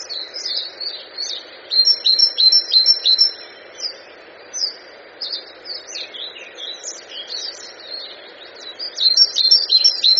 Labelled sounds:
European Pied Flycatcher (Ficedula hypoleuca)
- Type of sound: song